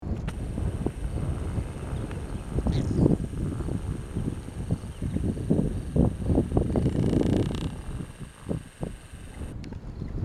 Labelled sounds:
Whiskered Tern (Chlidonias hybrida)
- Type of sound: flight call
- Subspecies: hybrida
- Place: Toky, Pidvolochys'kyi district, Ternopil's'ka oblast, Ukraine
- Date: 2022-05-15 17:47